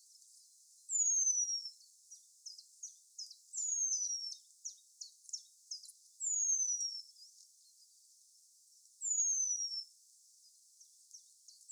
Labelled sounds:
Eurasian Penduline Tit (Remiz pendulinus)